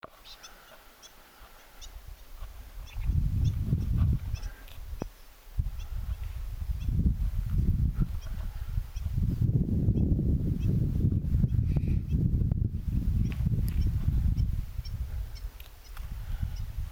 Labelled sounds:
Gurney's Sugarbird (Promerops gurneyi)
- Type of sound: call
- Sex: male
- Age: adult
- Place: Iron Crown Tower, Haenertsburg, Limpopo, South Africa
- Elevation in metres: 2000
- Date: 2020-03-08 11:30